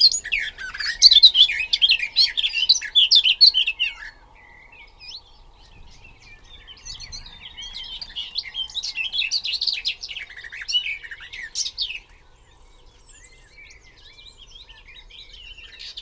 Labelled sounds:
Garden Warbler (Sylvia borin)
- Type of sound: song